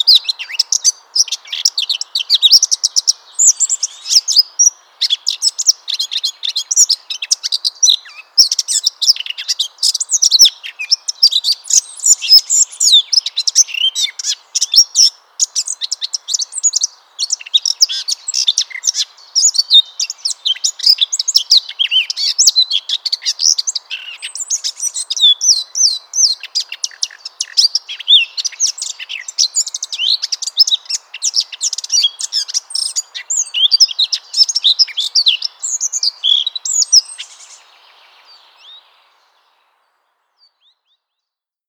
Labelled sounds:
Eurasian Blackcap (Sylvia atricapilla)
- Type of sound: subsong